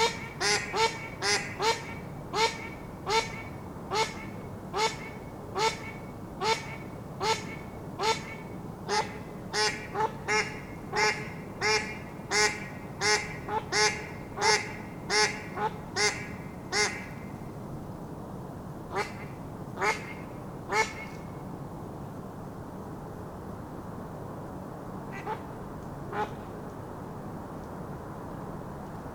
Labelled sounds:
Mallard (Anas platyrhynchos)
- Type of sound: call